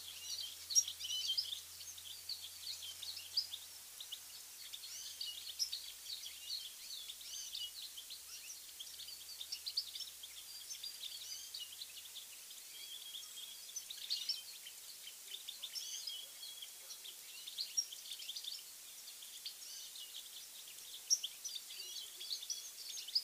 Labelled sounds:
European Goldfinch (Carduelis carduelis)